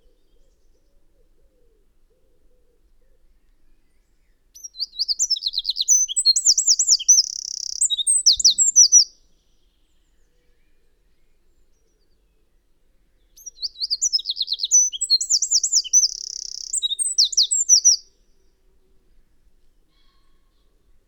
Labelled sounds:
Eurasian Wren (Troglodytes troglodytes)
- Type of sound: song